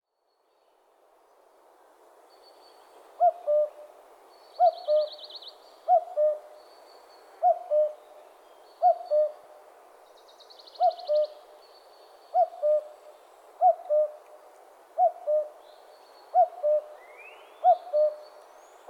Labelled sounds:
Common Cuckoo (Cuculus canorus)
- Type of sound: song
- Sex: male
- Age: adult
- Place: La Moraña (near Arévalo), Ávila, Castilla y León, Spain
- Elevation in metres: 800
- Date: 2021-05-23 12:30
- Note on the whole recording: Bird perched on a pinus tree. Habitat: Pinus pinaster forest, near of Adaja river